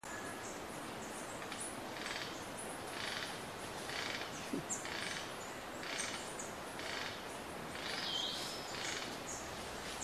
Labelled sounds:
Black-billed Mountain Toucan (Andigena nigrirostris)
- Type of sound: bill clapping
- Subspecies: spilorhynchus
- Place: Guacamayos Ridge, Napo, Ecuador
- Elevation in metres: 2000
- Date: 2007-08-11 11:00